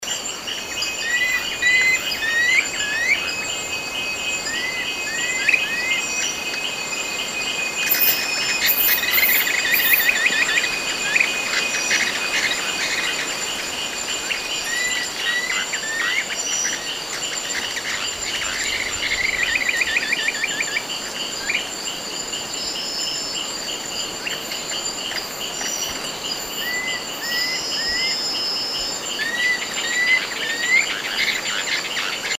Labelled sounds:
Planalto Tyrannulet (Phyllomyias fasciatus)
- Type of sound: canto
- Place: Mata do Pau Ferro, Areia-PB, Paraíba, Brazil
- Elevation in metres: 630
- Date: 2014-03-16 17:15
- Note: remarks:Muito ruído de CIGARRAS ao fundo; habitat:Mata Atlântica; recorder:Sony; microphone:Sennheiser ME-066; volume setting:automático; weather:Ensolarado